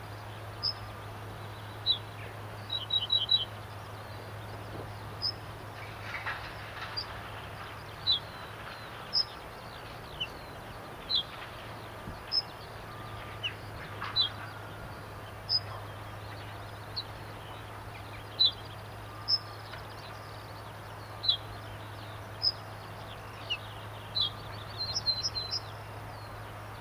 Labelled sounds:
Ortolan Bunting (Emberiza hortulana)
- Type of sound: call, song
- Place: Saint-Rambert-d'Albon, Drôme, Auvergne-Rhône-Alpes, France
- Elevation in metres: 160
- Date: 2020-04-24 09:00